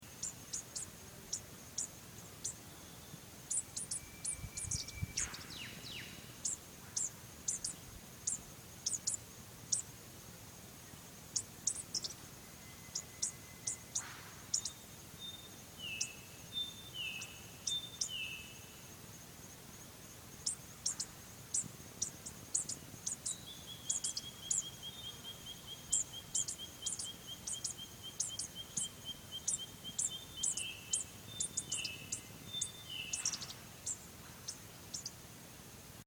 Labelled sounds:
Superb Fairywren (Malurus cyaneus)
- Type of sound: call
- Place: Bellawongarah, NSW, Australia
- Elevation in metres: 420
- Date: 2011-12-19 11:30